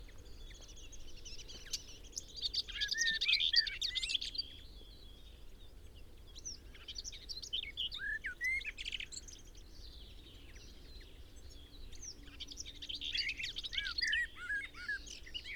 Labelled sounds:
Common Whitethroat (Curruca communis)
- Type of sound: song
- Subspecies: communis
- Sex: male
- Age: adult
- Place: Ryedale District (near West Heslerton), North Yorkshire, England, United Kingdom
- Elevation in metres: 170
- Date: 2021-05-19 06:50